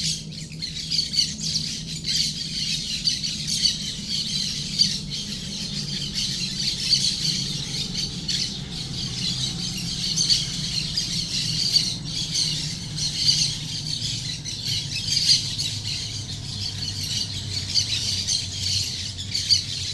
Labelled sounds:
Yellow-chevroned Parakeet (Brotogeris chiriri)
- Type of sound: song